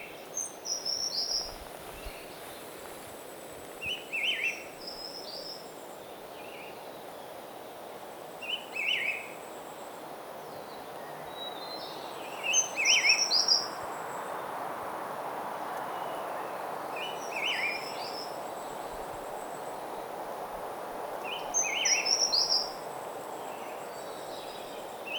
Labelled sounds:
Taiwan Cupwing (Pnoepyga formosana)
- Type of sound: song